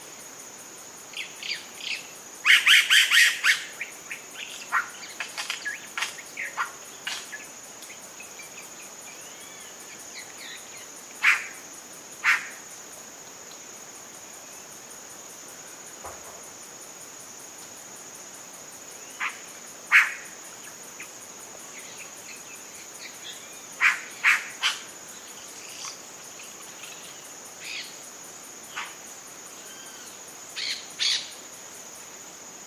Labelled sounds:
Red-rumped Cacique (Cacicus haemorrhous)
- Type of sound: call, song
- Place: Iguatama, Minas Gerais, Brazil
- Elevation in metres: 700
- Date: 2013-05-02 16:00